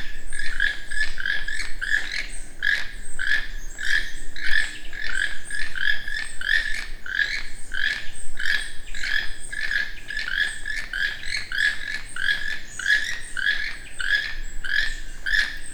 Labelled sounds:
Keel-billed Toucan (Ramphastos sulfuratus)
- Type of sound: song